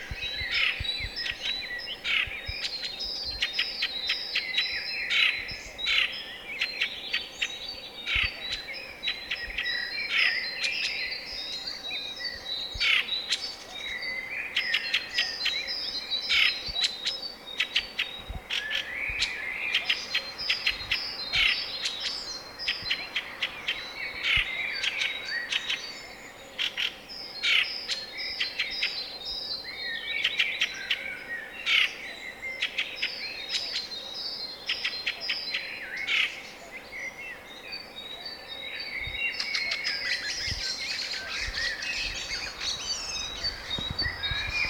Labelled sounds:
Fieldfare (Turdus pilaris)
- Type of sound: song
- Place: Falsterbo bird observatory and ringing station, Sweden
- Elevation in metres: 8
- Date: 2010-05-20 04:12